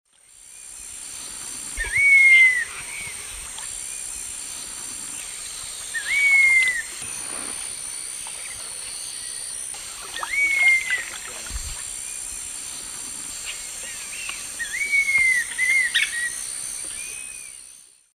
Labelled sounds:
Cinnamon Attila (Attila cinnamomeus)
- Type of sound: call
- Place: Sucumbíos: Imuyacocha (Lagartococha), Ecuador
- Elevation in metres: 190